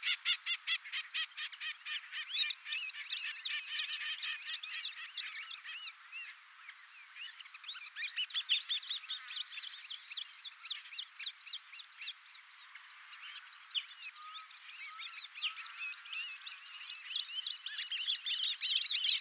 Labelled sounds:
Biscutate Swift (Streptoprocne biscutata)